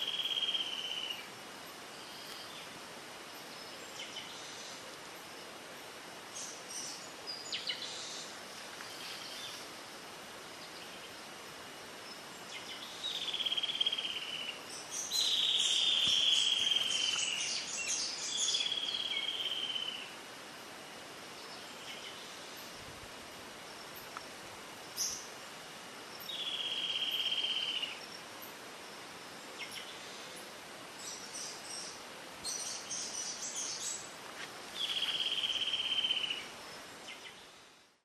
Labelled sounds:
Streak-headed Woodcreeper (Lepidocolaptes souleyetii)